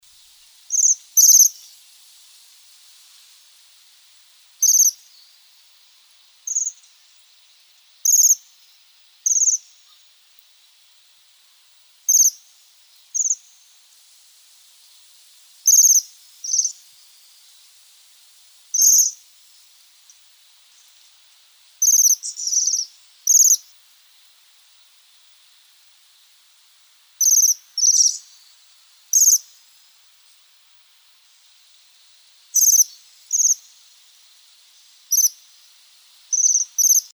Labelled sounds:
Bohemian Waxwing (Bombycilla garrulus)
- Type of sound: call
- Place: Uitkerkse polders, Blankenberge, West-Vlaanderen, Belgium
- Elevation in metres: 0
- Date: 2015-02-07